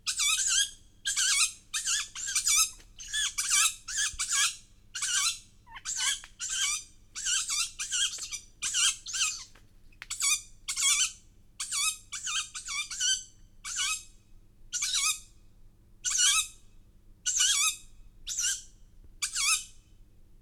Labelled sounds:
Tawny Owl (Strix aluco)
- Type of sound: call